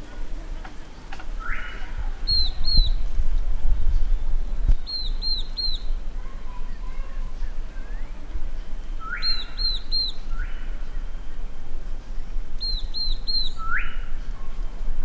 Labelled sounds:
Tumbes Pewee (Contopus punensis)